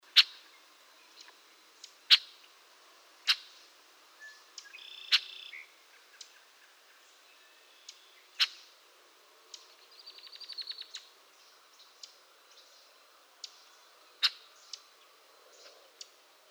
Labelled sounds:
Red-winged Blackbird (Agelaius phoeniceus)
- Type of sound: call, song
- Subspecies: arctolegus
- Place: Long Lake, near Chetwynd, British Columbia, Canada
- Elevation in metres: 700
- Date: 2014-06-19 09:16
- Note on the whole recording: singing and calling from the top of a 15m spruce